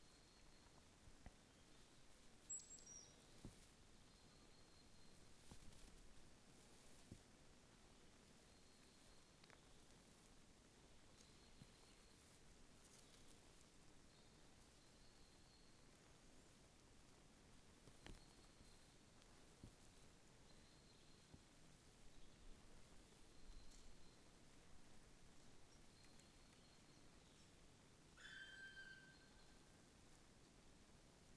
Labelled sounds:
Black Woodpecker (Dryocopus martius)
- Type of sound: call